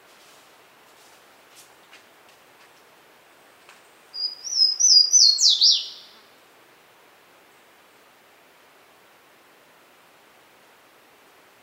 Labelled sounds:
Swainson's Warbler (Limnothlypis swainsonii)
- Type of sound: song